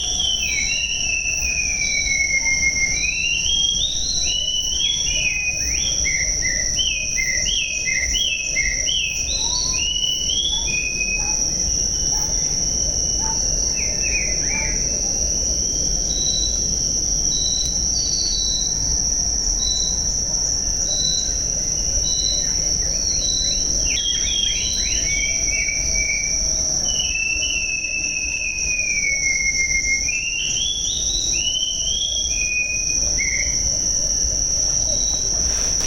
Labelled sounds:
Black Shama (Copsychus cebuensis)
- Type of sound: song
- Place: Tabunan Forest, Cebu, Central Visayas, Philippines
- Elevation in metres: 500
- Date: 2016-02-09 17:45
- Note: Singing from dense undergrowth in forest